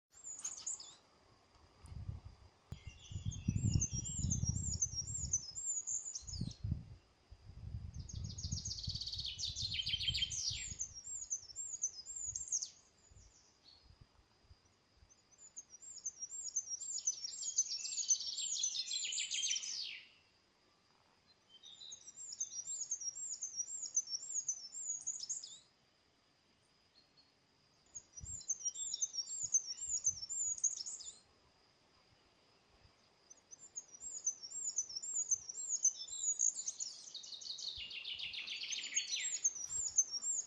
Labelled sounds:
Goldcrest (Regulus regulus)
- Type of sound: song
- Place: Pirot Muncipality (near Planinarski Dom), Pirotski Okrug, Serbia
- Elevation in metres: 1000
- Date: 2018-05-18 13:30